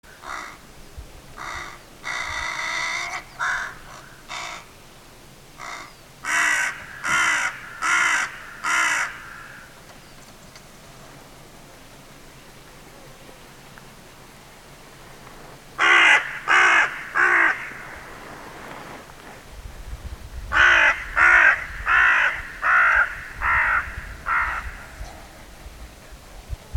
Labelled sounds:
Carrion Crow (Corvus corone)
- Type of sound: alarm call, call
- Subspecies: orientalis
- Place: Khonuu, Momskiy Natsional'nyy Ulus, Sakha Republic, Russian Federation
- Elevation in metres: 190
- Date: 2018-07-10 09:00